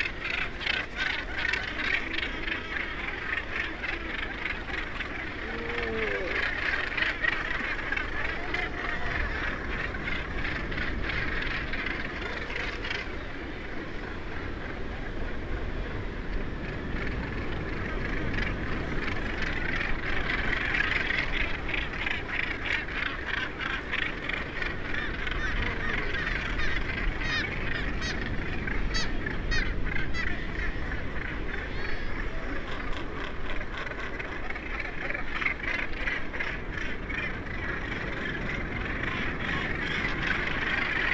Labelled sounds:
Northern Gannet (Morus bassanus)